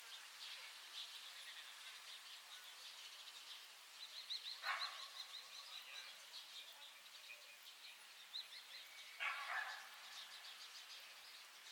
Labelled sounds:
Common Kestrel (Falco tinnunculus)
- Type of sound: call
- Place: Tafalla (near Olite), Navarra, Navarra, Spain
- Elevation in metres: 380
- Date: 2021-08-29 17:30